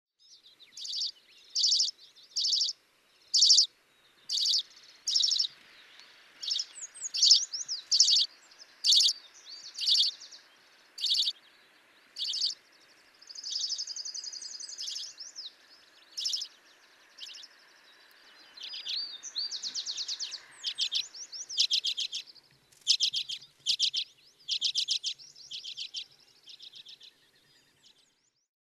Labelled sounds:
Arctic Redpoll (Acanthis hornemanni)
- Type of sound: call
- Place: Teller road, Nome, Alaska, United States
- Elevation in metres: 10
- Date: 2016-06-01 06:30